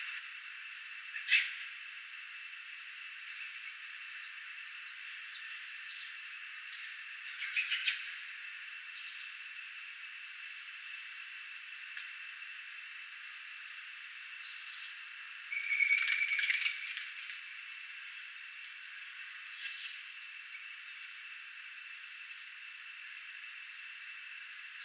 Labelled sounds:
Eurasian Blue Tit (Cyanistes caeruleus)
- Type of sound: song
- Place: Augsburg, Vogelmauer 13, Germany
- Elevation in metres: 480
- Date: 2016-01-25 10:30
- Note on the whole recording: in neighbours-gardens -- sound was trapped - : "all song"